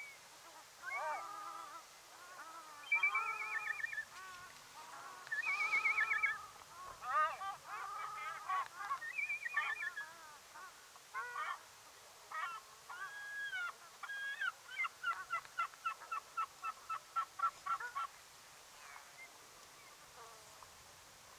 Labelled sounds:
Vega Gull (Larus vegae)
- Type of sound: flight call